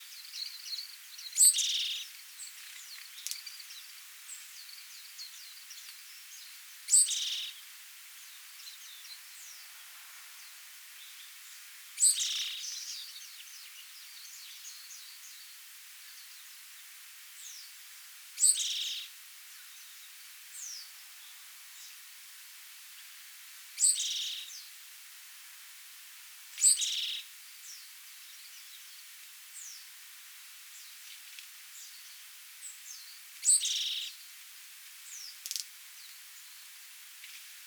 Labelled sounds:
Japanese Tit (Parus minor)
- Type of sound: alarm call
- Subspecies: nigriloris
- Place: Sokobara Reservoir, Ishigaki, Japan
- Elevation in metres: 80
- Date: 2017-03-18 13:30